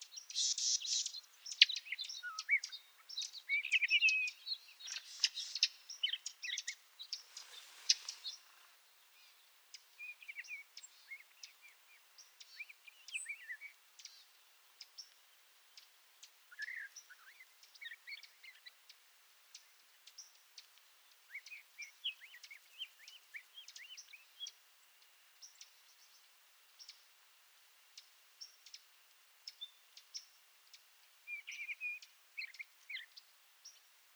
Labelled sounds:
Crissal Thrasher (Toxostoma crissale)
- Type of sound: song